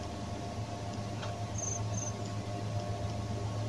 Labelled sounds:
Common Blackbird (Turdus merula)
- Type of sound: nocturnal flight call
- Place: Kupina, Općina Oprisavci, Brodsko-posavska županija, Croatia
- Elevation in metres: 80
- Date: 2021-11-10 23:00